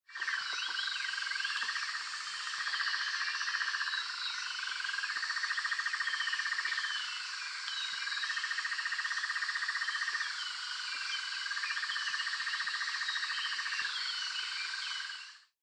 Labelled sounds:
Square-tailed Nightjar (Caprimulgus fossii)
- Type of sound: song
- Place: Mutulanganga area, Southern province, Zambia
- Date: 2017-12-06 04:45